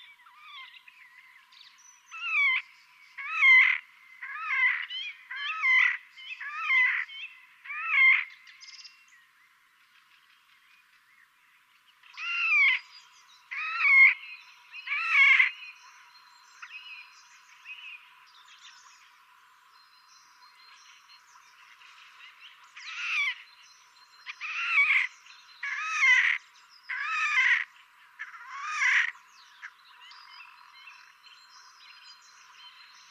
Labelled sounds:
Horned Grebe (Podiceps auritus)
- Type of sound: song